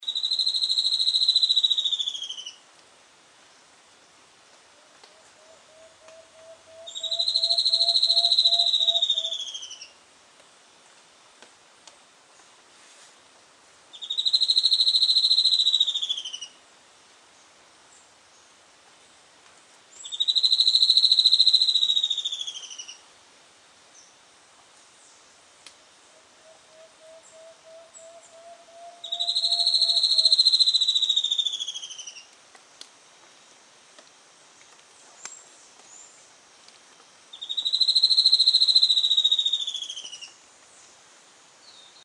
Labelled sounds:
Spot-winged Antbird (Myrmelastes leucostigma)
- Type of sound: song
- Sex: male
- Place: Brisas, Colombia
- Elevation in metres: 1400
- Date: 2021-11-05 08:00